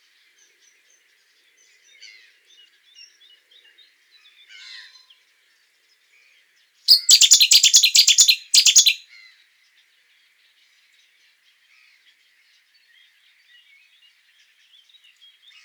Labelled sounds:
Cetti's Warbler (Cettia cetti)
- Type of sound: song